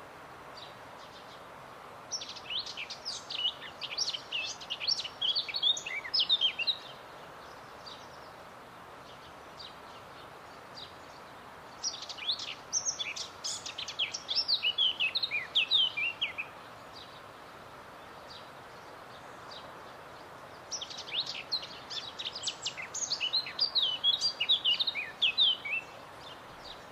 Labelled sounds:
Eurasian Blackcap (Sylvia atricapilla)
- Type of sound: song